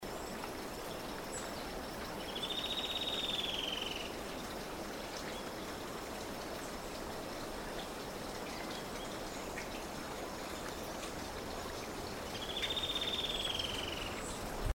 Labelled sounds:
Yellow-breasted Antwren (Herpsilochmus axillaris)
- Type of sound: song
- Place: km 50+733 Vía Antigua Florencia, Caquetá, Colombia
- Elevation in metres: 1500
- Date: 2021-12-02 09:30